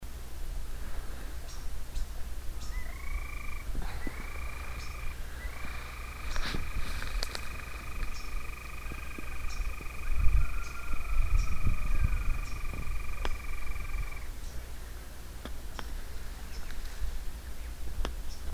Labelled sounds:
Pale-bellied Tapaculo (Scytalopus griseicollis)
- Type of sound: song
- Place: Lago de Tota, Boyacá, Colombia
- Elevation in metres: 3000
- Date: 2015-02-19 08:00